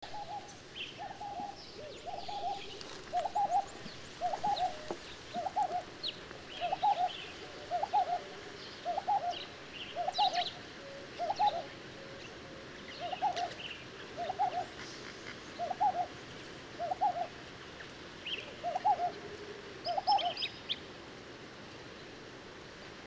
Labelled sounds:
Vinaceous Dove (Streptopelia vinacea)
- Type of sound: song
- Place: Foundiougne, Fatick, Senegal
- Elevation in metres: 0
- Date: 2007-01-28 17:30